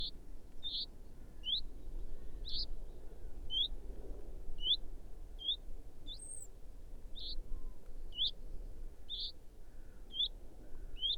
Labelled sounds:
Common Chaffinch (Fringilla coelebs)
- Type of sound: call, song
- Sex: male
- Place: Ryedale District (near Helperthorpe), North Yorkshire, England, United Kingdom
- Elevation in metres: 80
- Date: 2015-03-16 06:36
- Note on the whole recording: Chaffinch call and song ... not filtered ... parabolic